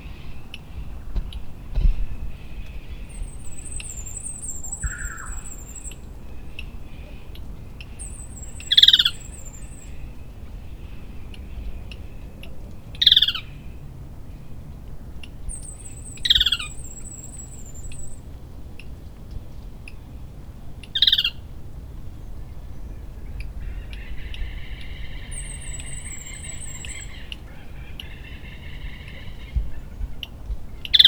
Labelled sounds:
Magellanic Tapaculo (Scytalopus magellanicus)